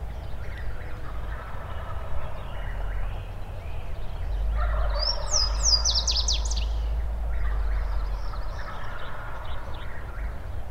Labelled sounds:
Louisiana Waterthrush (Parkesia motacilla)
- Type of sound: song